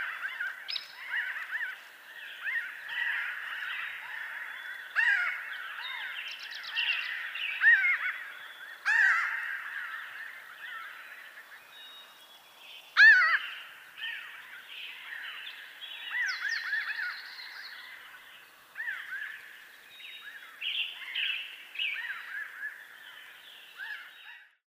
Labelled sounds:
Pinyon Jay (Gymnorhinus cyanocephalus)